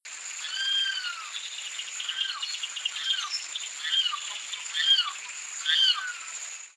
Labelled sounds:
Limpkin (Aramus guarauna)
- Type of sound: call
- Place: Rio La Tovara, Matanchén, San Blas, Nayarit, Mexico
- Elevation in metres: 10
- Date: 2014-06-18 08:00